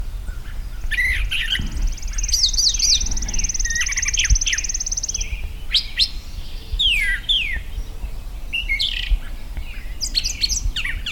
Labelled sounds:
Brown Thrasher (Toxostoma rufum)
- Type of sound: song
- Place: Michigan, Sanilac County, Sanilac Twp., United States
- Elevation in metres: 250
- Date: 2008-06-21